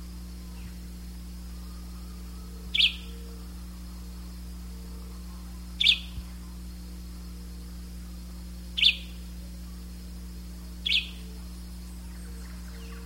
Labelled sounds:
Fawn-breasted Wren (Cantorchilus guarayanus)